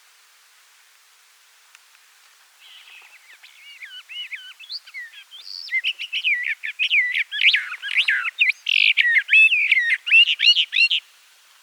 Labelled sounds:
Grey Thrasher (Toxostoma cinereum)
- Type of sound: song